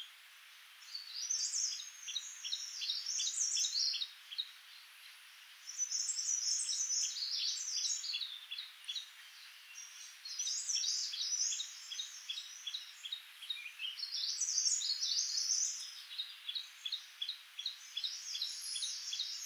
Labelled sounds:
Blyth's Leaf Warbler (Phylloscopus reguloides)
- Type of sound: song